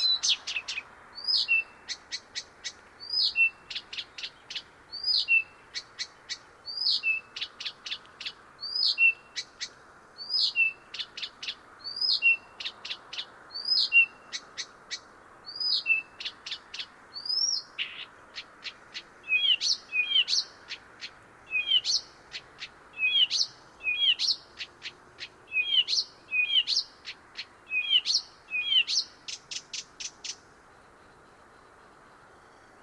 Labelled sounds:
Blyth's Reed Warbler (Acrocephalus dumetorum)